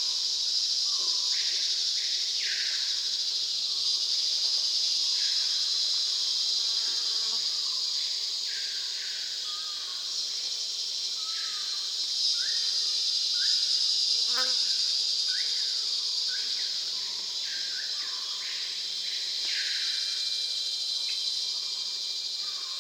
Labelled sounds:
Snethlage's Tody-Tyrant (Hemitriccus minor)
- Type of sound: song